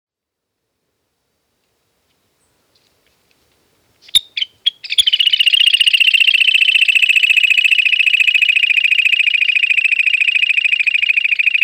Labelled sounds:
Russet-crowned Crake (Rufirallus viridis)
- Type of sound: song
- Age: adult
- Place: Andaraí, State of Bahia, Brazil
- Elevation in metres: 850
- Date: 2020-02-23 09:30